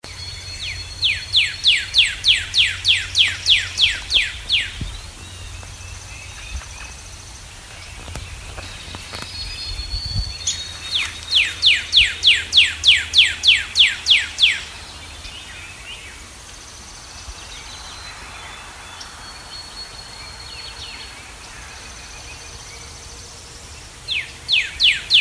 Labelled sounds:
Northern Cardinal (Cardinalis cardinalis)
- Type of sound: song
- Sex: female, male
- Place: Tama (near Burlington), Des Moines, Iowa, United States
- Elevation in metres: 220
- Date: 2017-04-17 09:00